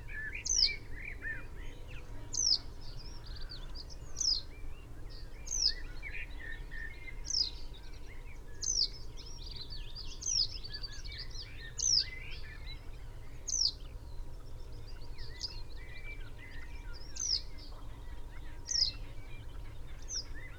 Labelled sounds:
Western Yellow Wagtail (Motacilla flava)